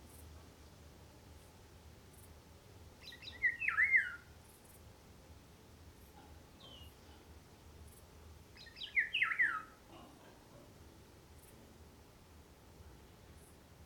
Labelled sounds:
Eurasian Golden Oriole (Oriolus oriolus)